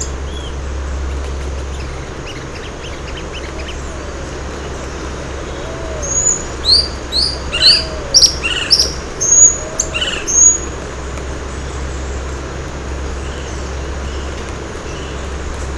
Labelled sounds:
Scaly-breasted Hummingbird (Phaeochroa cuvierii)
- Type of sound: song